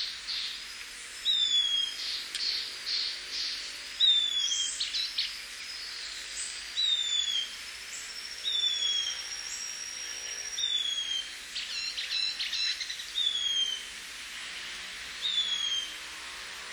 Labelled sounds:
Unicolored Antwren (Myrmotherula unicolor)